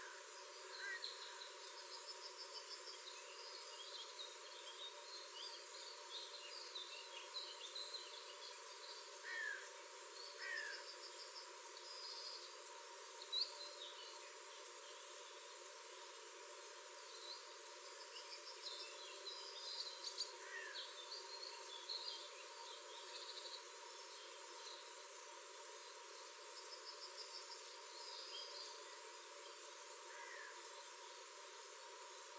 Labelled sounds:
Eurasian Blackcap (Sylvia atricapilla)
- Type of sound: song